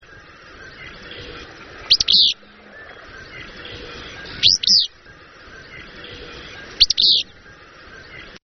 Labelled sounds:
Willow Flycatcher (Empidonax traillii)
- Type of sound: song
- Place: Minot, North Dakota, United States
- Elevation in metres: 575
- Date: 2006-06-02 07:00